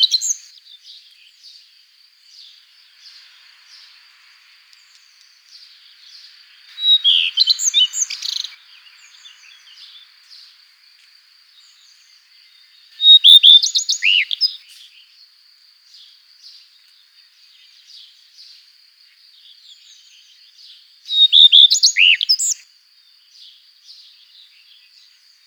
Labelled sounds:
Common Redstart (Phoenicurus phoenicurus)
- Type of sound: song